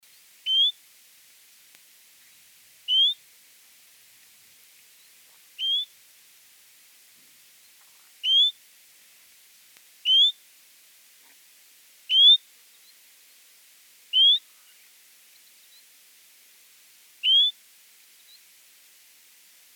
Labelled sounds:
Ant-eating Chat (Myrmecocichla formicivora)
- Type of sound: call
- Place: Tankwa Padstal area, Breede River DC, Cape Winelands, Western Cape, South Africa
- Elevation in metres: 500
- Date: 2019-10-22 10:21